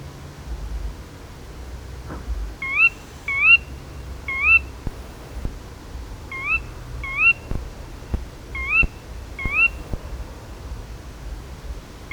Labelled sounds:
Sora (Porzana carolina)
- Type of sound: song
- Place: Grindholmen, Kurefjorden, Råde kommune, Østfold, Norway
- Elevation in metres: 0
- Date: 2017-06-17 23:35